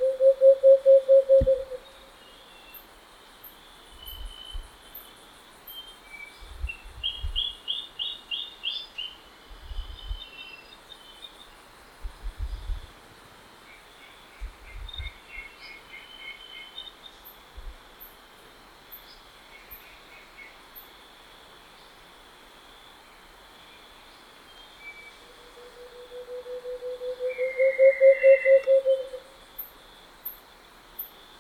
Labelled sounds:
Scaled Antpitta (Grallaria guatimalensis)